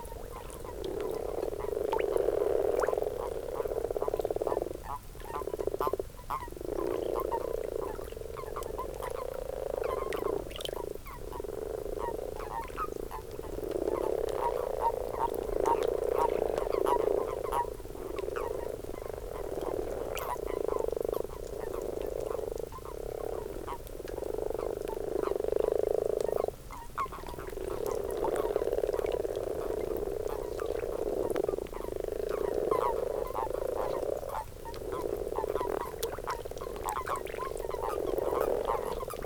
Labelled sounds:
Common Frog (Rana temporaria)
- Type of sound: advertisement call